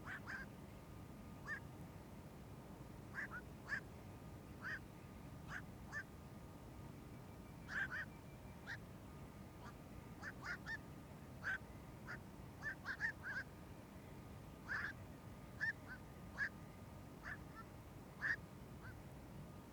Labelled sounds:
Black-crowned Night Heron (Nycticorax nycticorax)